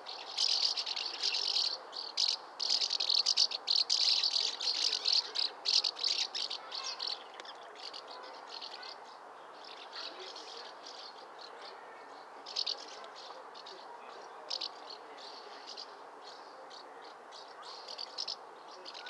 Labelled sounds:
Common House Martin (Delichon urbicum)
- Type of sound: flight call